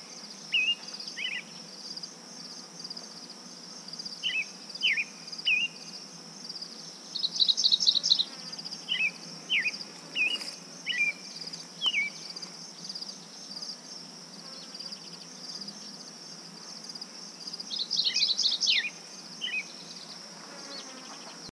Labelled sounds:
MacGillivray's Warbler (Geothlypis tolmiei)
- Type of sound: song